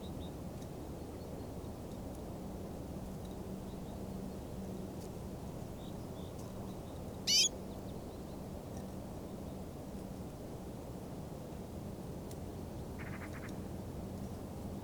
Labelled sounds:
Common Redpoll (Acanthis flammea)
- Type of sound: call